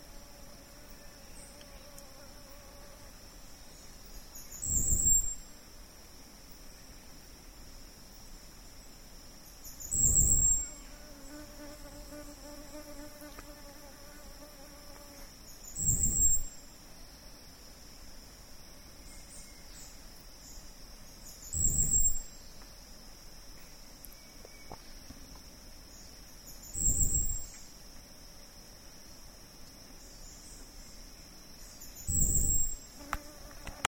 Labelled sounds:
Sulawesi Bush Warbler (Locustella castanea)
- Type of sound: song